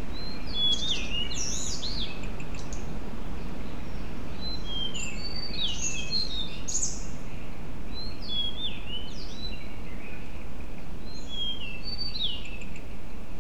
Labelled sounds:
White-bellied Blue Robin (Sholicola albiventris)
- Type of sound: song